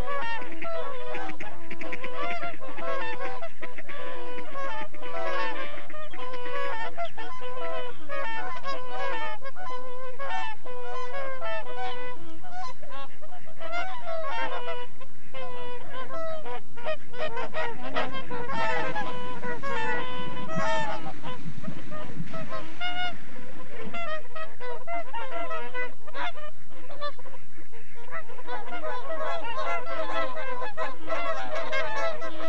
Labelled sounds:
Whooper Swan (Cygnus cygnus)
- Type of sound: nocturnal flight call